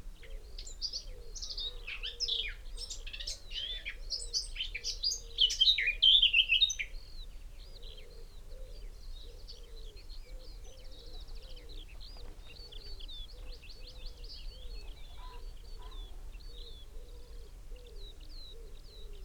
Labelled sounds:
Eurasian Blackcap (Sylvia atricapilla)
- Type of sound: song